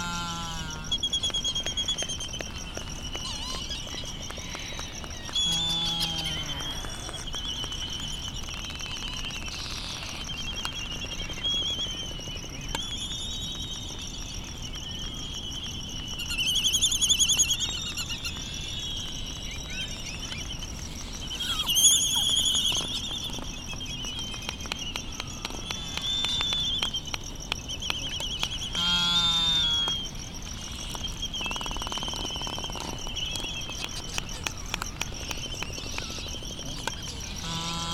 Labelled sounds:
Laysan Albatross (Phoebastria immutabilis)